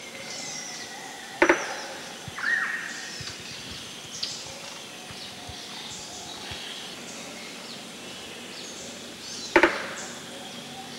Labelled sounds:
Pale-billed Woodpecker (Campephilus guatemalensis)
- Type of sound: drumming
- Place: Bonampak, Chiapas, Mexico
- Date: 2003-04-11 09:00
- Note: ID certainty 100%. (Archiv. tape 164 side A track 10 seq. B)